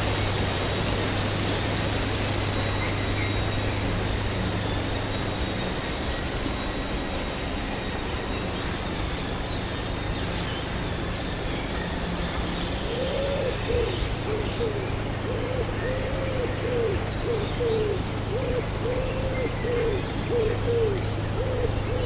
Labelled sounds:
Common Firecrest (Regulus ignicapilla)